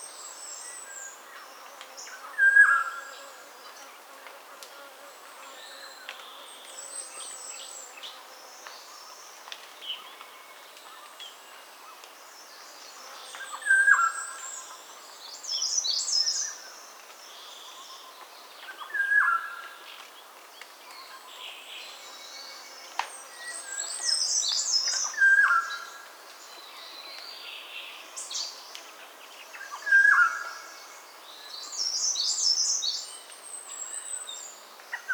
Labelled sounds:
Maroon Oriole (Oriolus traillii)
- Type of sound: song